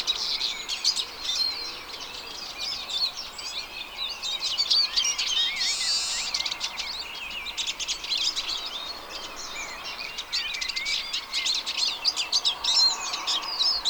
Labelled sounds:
Eurasian Siskin (Spinus spinus)
- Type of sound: song